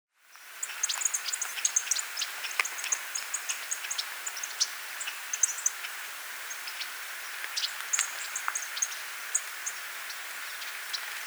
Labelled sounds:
Dark-eyed Junco (Junco hyemalis)
- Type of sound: call, flight call, song
- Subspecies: aikeni
- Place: Sylvan Lake, East Custer (near Keystone), Custer County, South Dakota, United States
- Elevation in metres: 1900
- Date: 2017-08-23 06:30